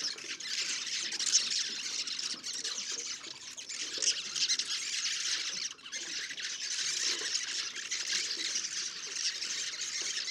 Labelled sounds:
Mossy-nest Swiftlet (Aerodramus salangana)